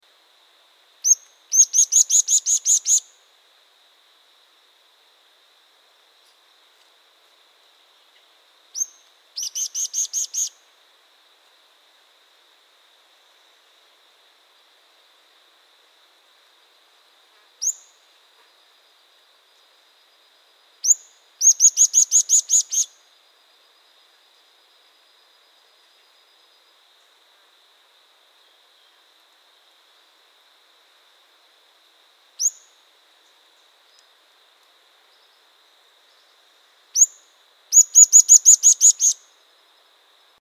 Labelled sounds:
Yellow-olive Flatbill (Tolmomyias sulphurescens)
- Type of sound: call?
- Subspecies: peruvianus
- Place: Afluente, San Martin, Peru
- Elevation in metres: 1400
- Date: 2010-01-02 10:00